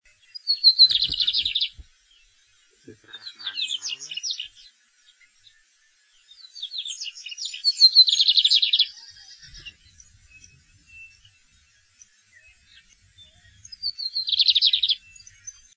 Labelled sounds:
Lined Seedeater (Sporophila lineola)
- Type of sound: song
- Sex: male
- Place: Fazenda Baixo da Lasca, Francisco Sá, Minas Gerais, Brazil
- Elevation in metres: 650
- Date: 2001-12-28 15:00
- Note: Two singing male seedeaters, one closer to microphone